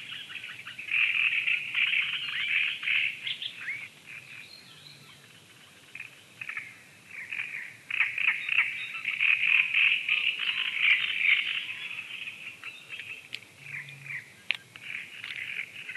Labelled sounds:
Great Reed Warbler (Acrocephalus arundinaceus)
- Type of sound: song